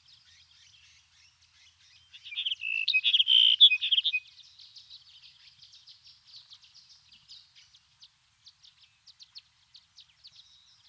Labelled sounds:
Sagebrush Sparrow (Artemisiospiza nevadensis)